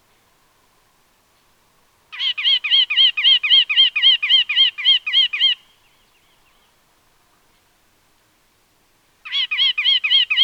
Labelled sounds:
Algerian Nuthatch (Sitta ledanti)
- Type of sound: song